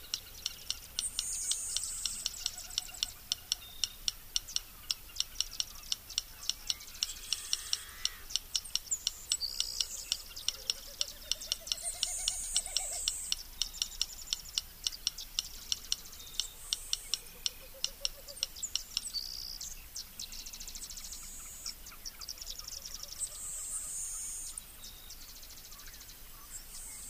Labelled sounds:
Yellow Rail (Coturnicops noveboracensis)
- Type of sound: song